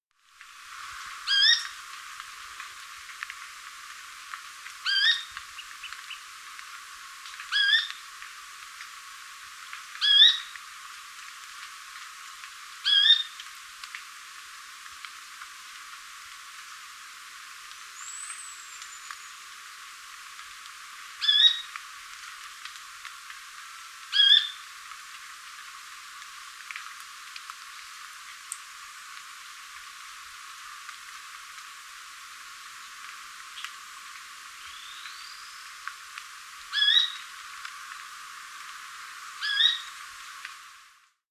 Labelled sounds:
Rufous Spinetail (Synallaxis unirufa)
- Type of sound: song
- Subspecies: ochrogaster
- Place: Carpish Tunnel, Huánuco, Peru
- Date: 2008-07-30 10:30
- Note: ID certainty 100%. (Archiv. tape 533 side A track 200 seq. A)